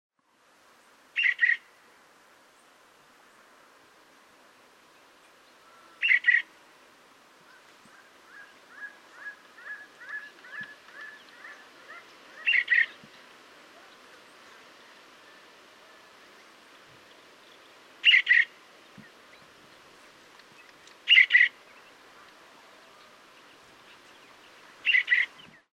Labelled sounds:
Northern Fiscal (Lanius humeralis)
- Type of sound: song
- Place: Debre Birhan area, Ethiopia
- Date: 2015-12-02 15:00